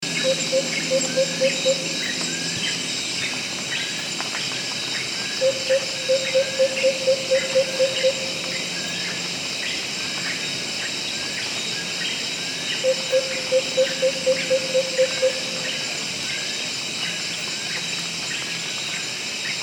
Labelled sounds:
Red-crowned Barbet (Psilopogon rafflesii)
- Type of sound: song
- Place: Johor, Panti Forest Reserve, Bunker Trail, c.1km, Malaysia
- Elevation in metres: 30
- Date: 2012-12-03 06:50